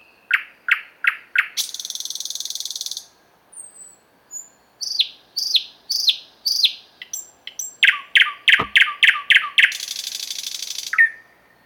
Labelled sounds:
Thrush Nightingale (Luscinia luscinia)
- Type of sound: song